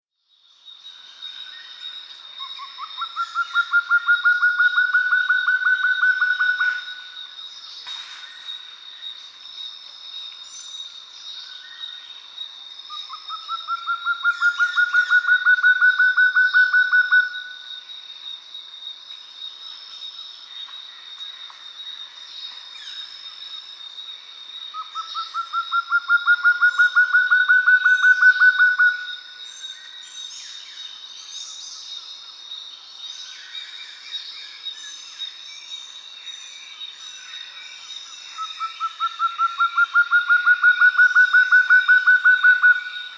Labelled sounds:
Black-headed Antthrush (Formicarius nigricapillus)
- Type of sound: song
- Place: Las Heliconias Lodge, Alajuela, Costa Rica
- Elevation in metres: 800
- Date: 2010-03-26 06:25
- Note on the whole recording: (Background: Long-tailed Manakin, White-breasted Wood Wren, Olive Tanager)